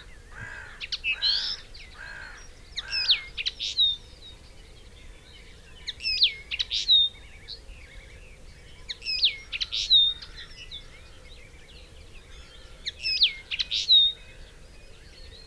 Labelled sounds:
Common Linnet (Linaria cannabina)